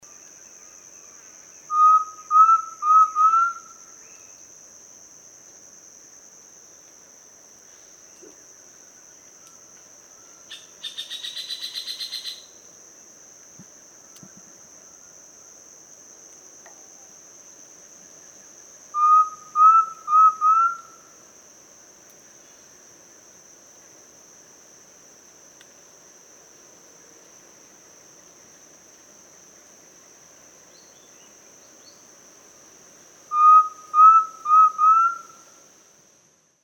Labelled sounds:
Undulated Tinamou (Crypturellus undulatus)
- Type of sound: song
- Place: Pousada Araras, Pantanal, MT, Brazil
- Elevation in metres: 120
- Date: 2003-12-04 09:44
- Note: Araras Eco Lodge. Gallery forest